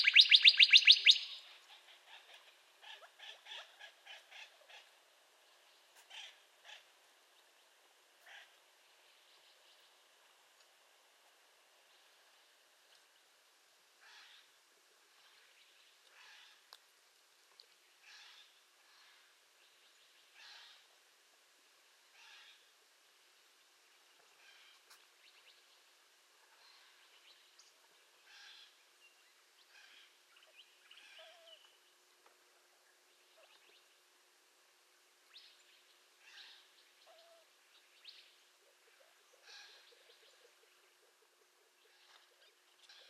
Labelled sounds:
Curve-billed Thrasher (Toxostoma curvirostre)
- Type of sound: dawn calling